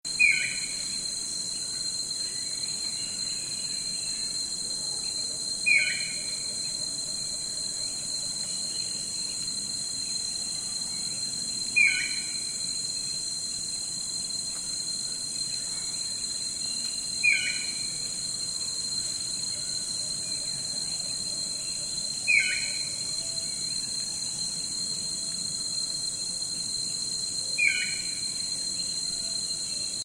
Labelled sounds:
Spotted Wood Kingfisher (Actenoides lindsayi)
- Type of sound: song
- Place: Luzon; Laguna Province; Mt. Makiling Forest Reserve, Philippines
- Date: 2010-04-09
- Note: Previously published on AVoCet as AV10846 Certainty: 100%. ID determined by: not specifically indicated; recordist normally sees birds recorded and indicates if any question. GPS: estimate from GPS coordinates